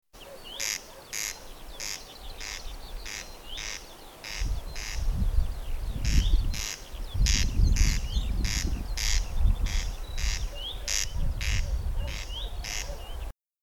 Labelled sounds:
Corn Crake (Crex crex)
- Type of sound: song
- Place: Linicro, Isle of Skye, Scotland, United Kingdom
- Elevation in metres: 50
- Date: 2003-06-13 13:00